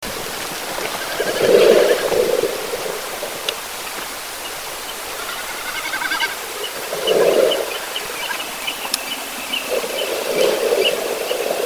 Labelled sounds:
Common Snipe (Gallinago gallinago)
- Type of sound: call
- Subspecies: gallinago
- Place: Bagh Stithcliet, Isle of Harris, Scotland, United Kingdom
- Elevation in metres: 5
- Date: 2003-06-14 22:00
- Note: The background calls of the Snipe merge with the Oystercatcher calls towards the end